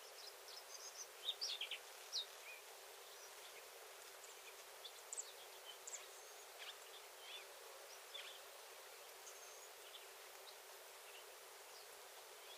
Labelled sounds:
Bluethroat (Luscinia svecica)
- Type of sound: subsong